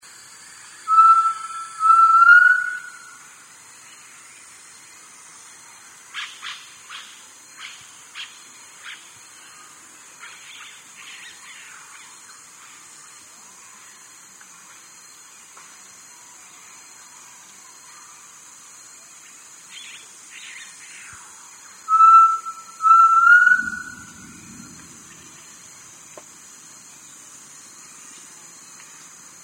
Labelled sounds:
Undulated Tinamou (Crypturellus undulatus)
- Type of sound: song
- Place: Reserva Extrativista Alto Juruá. Foz do Breu, Brazil
- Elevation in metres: 240
- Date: 1999-09-14 17:45
- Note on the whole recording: terra firme forest behind settlement - almost dark